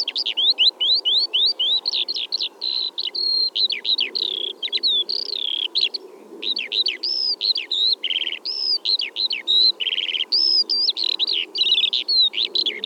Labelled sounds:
Eurasian Skylark (Alauda arvensis)
- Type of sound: song